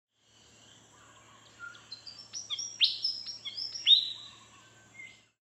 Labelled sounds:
Malaysian Pied Fantail (Rhipidura javanica)
- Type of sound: song
- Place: Kuala Selangor, Selangor, Malaysia
- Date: 2014-06-08 10:00